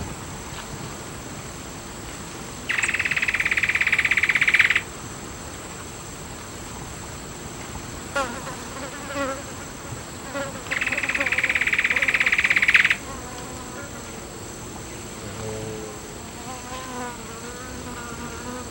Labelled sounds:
Rusty-backed Antwren (Formicivora rufa)
- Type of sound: song